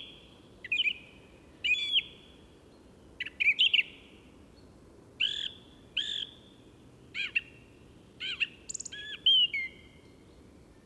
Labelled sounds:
Song Thrush (Turdus philomelos)
- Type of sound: song